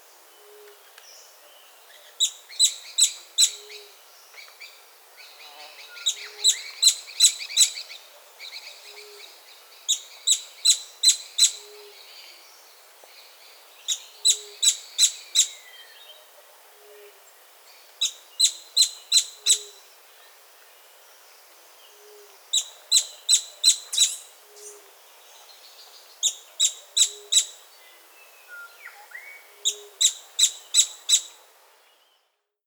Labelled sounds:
Streak-capped Treehunter (Thripadectes virgaticeps)
- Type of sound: song